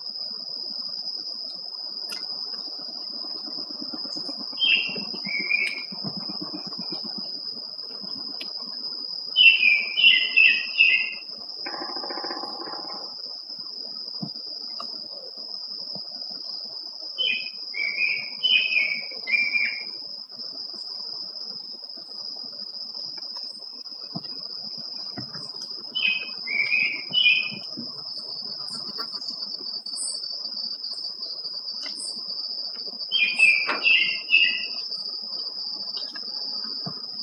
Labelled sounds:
Red-crowned Ant Tanager (Habia rubica)
- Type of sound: song